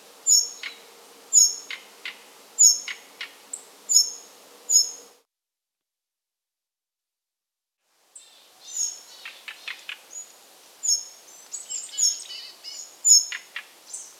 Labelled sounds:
White-throated Rock Thrush (Monticola gularis)
- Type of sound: alarm call